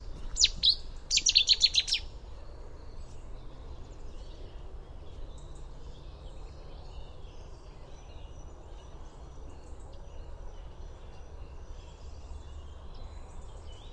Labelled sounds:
Cetti's Warbler (Cettia cetti)
- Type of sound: song
- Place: Petit-Mars, Loire-Atlantique, Pays de la Loire, France
- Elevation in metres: 10
- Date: 2016-01-09 09:30